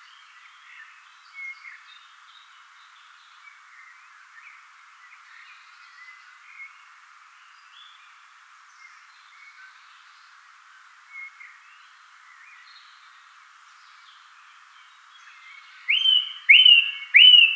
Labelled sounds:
Song Thrush (Turdus philomelos)
- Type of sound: song